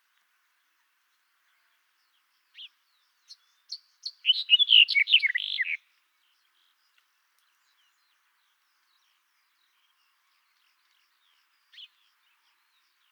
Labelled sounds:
Black-headed Bunting (Emberiza melanocephala)
- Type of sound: song